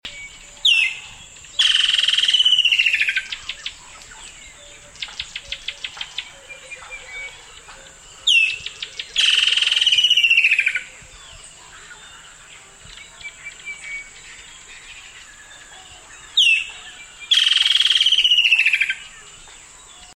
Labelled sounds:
Woodland Kingfisher (Halcyon senegalensis)
- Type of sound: Song
- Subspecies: cyanoleuca
- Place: Mahango Game Park, Namibia
- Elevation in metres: 1000
- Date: 2009-11-20 7:54